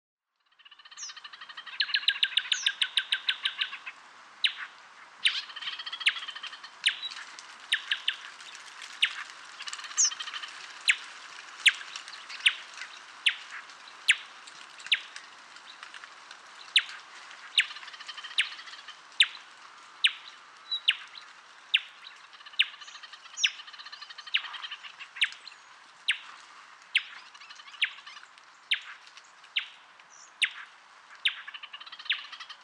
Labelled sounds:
Grey Wren-Warbler (Calamonastes simplex)
- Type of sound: song
- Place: Dawa River, Ethiopia
- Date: 2015-12-14 10:00